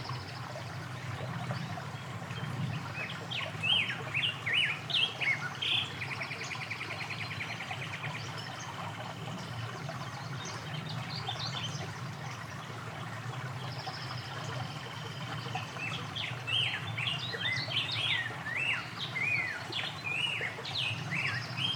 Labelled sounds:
Black-headed Grosbeak (Pheucticus melanocephalus)
- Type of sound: song